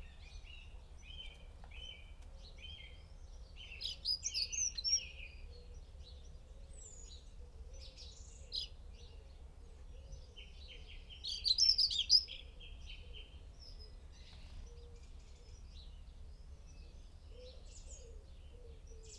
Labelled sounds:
Dunnock (Prunella modularis)
- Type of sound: song